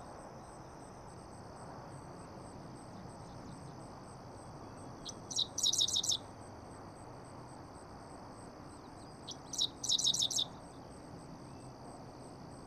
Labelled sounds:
Dickcissel (Spiza americana)
- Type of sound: song